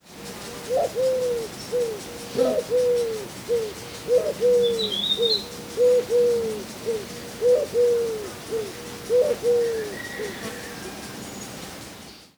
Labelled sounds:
Eurasian Collared Dove (Streptopelia decaocto)
- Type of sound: song
- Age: adult
- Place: Junqueira--Sapal da Moita, Castro Marim, Faro, Portugal
- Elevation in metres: 0
- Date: 2022-09-11 09:03